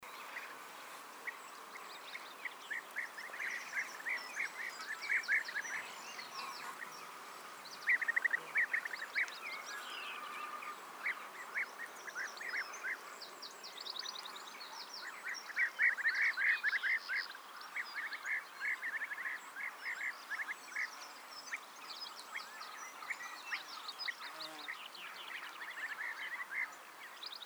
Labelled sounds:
European Bee-eater (Merops apiaster)
- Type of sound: call, song
- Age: adult
- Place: RSPB Bee Eaters Viewpoint (near Trimingham), Norfolk, England, United Kingdom
- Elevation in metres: 70
- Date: 2022-06-08 19:00